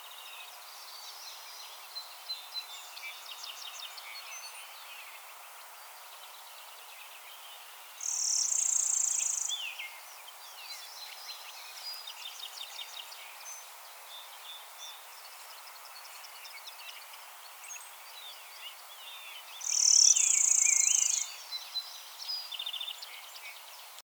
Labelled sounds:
Blue-winged Warbler (Vermivora cyanoptera)
- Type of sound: song